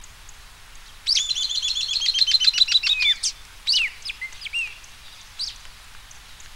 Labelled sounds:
Southern Beardless Tyrannulet (Camptostoma obsoletum)
- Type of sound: song
- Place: Serra da Canastra, Minas Gerais, Brazil
- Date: 2004-08-02 07:00
- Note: ID certainty 100%. (Archiv. tape 329 side A track 22 seq. B)